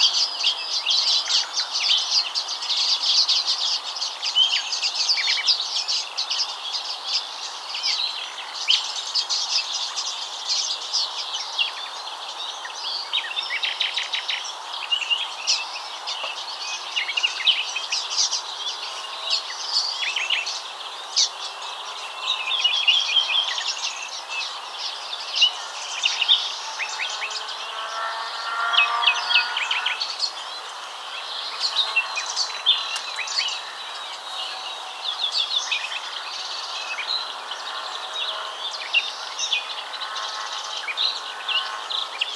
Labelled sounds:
Common Waxbill (Estrilda astrild)